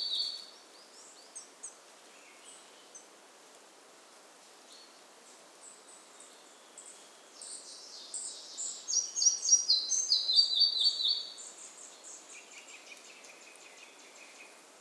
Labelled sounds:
Red-breasted Flycatcher (Ficedula parva)
- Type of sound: song